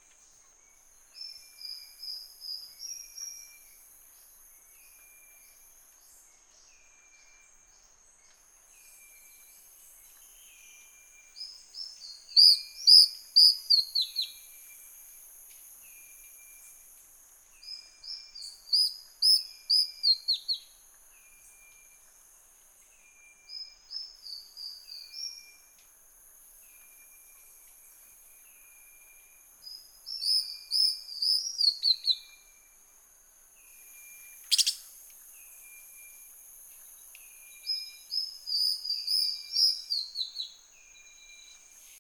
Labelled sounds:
Esmeraldas Antbird (Sipia nigricauda)
- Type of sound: song